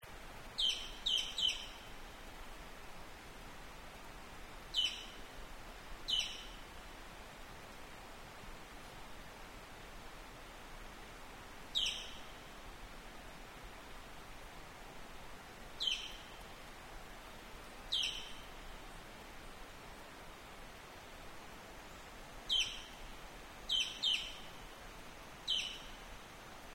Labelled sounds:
Beautiful Jay (Cyanolyca pulchra)
- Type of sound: call
- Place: Colombia Galapagos Road, El Cairo / San Jose del Palmar, Valle del Cauca / Choco, W Andes, Colombia
- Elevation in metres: 1700
- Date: 2011-07-19 15:00